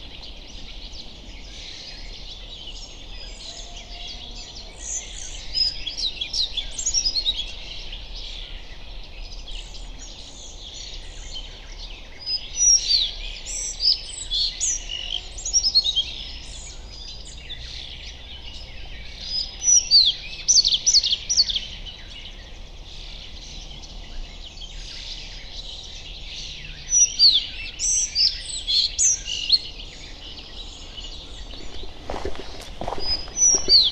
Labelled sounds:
European Pied Flycatcher (Ficedula hypoleuca)
- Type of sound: song